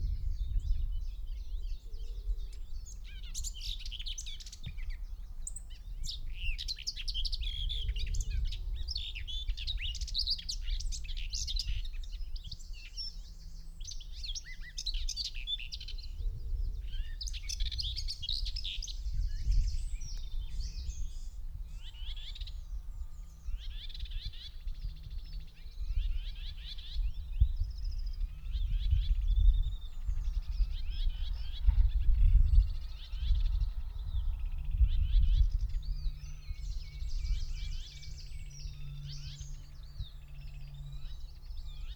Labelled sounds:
Common Whitethroat (Curruca communis)